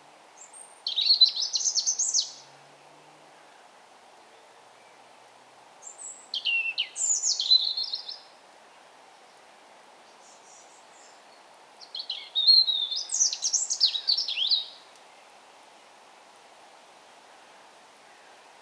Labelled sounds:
European Robin (Erithacus rubecula)
- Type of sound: song